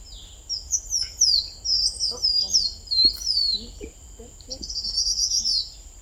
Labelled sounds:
Green Iora (Aegithina viridissima)
- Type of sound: call, song
- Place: Kota Tinggi, Johor, Malaysia
- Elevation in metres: 10
- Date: 2022-05-29 11:14